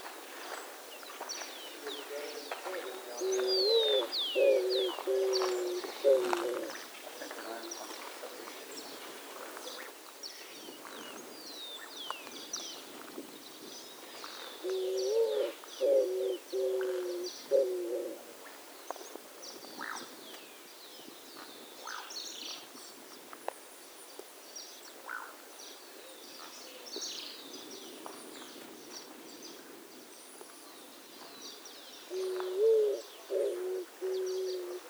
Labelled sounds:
Eared Dove (Zenaida auriculata)